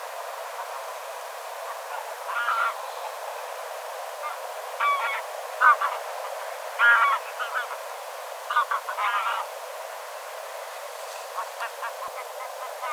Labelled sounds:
Greylag Goose (Anser anser)
- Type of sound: flight call